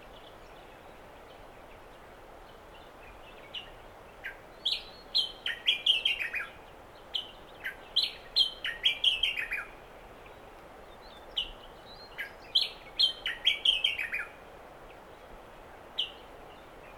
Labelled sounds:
Sakhalin Grasshopper Warbler (Helopsaltes amnicola)
- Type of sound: song